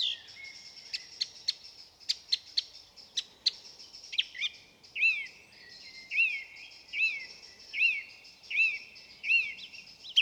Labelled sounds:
Song Thrush (Turdus philomelos)
- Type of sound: song